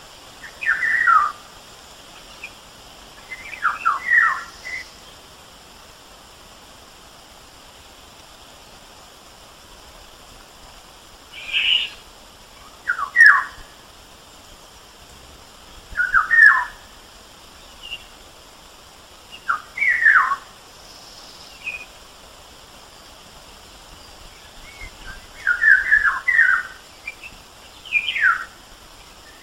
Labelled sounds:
Eurasian Golden Oriole (Oriolus oriolus)
- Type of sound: song